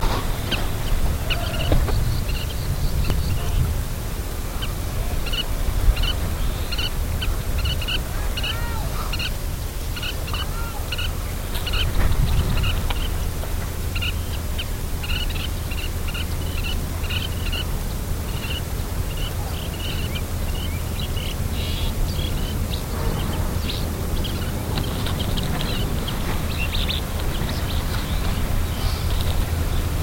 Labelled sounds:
Oriental Pratincole (Glareola maldivarum)
- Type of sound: flight call
- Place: Kolkata, Rajarhat, West Bengal, India
- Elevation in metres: 0
- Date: 2013-03-31 10:00